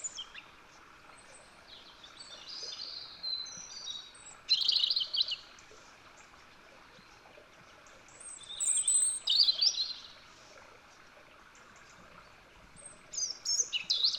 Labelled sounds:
European Robin (Erithacus rubecula)
- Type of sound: song